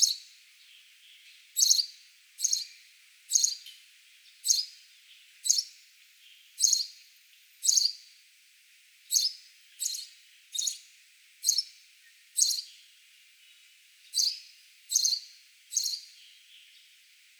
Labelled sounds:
Eurasian Tree Sparrow (Passer montanus)
- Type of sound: call